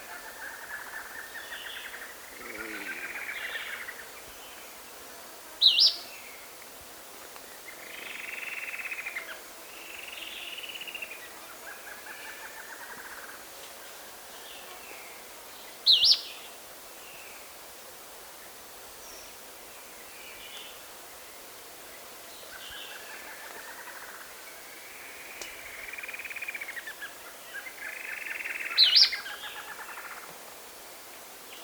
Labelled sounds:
Greenish Elaenia (Myiopagis viridicata)
- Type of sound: song